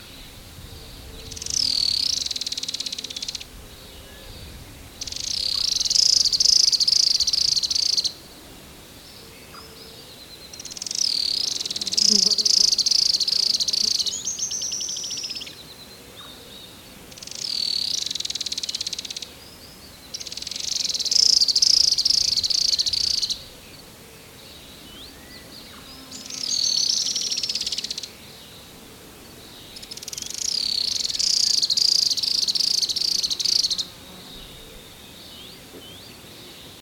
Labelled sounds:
Short-billed Canastero (Asthenes baeri)
- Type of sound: dawnsong